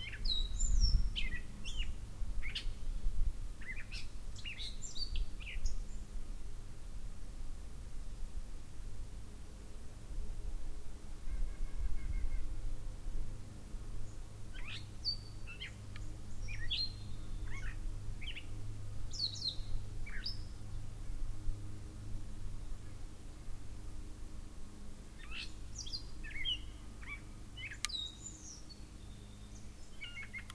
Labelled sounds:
Grey Catbird (Dumetella carolinensis)
- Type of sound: song